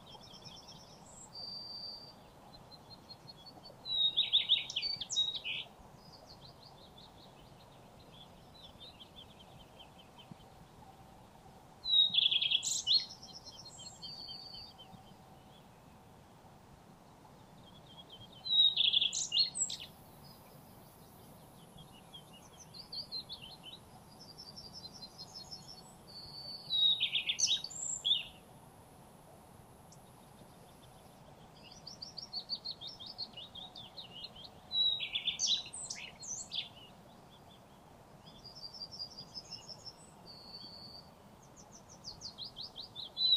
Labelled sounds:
Common Redstart (Phoenicurus phoenicurus)
- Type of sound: song